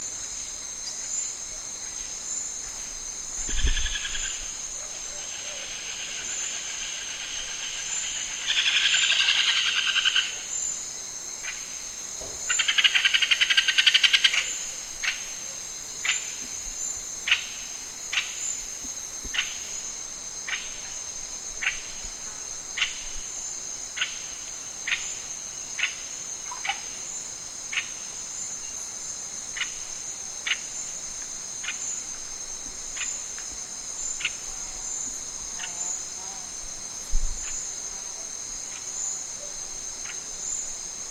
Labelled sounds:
Ringed Kingfisher (Megaceryle torquata)
- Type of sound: flight call
- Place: Montsinéry-Tonnegrande, Rivière des Cascades, French Guiana
- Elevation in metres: 10
- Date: 2018-06-04 18:00